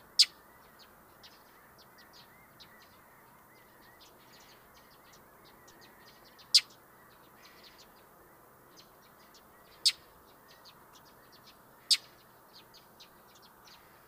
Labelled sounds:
Northern Mockingbird (Mimus polyglottos)
- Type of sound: call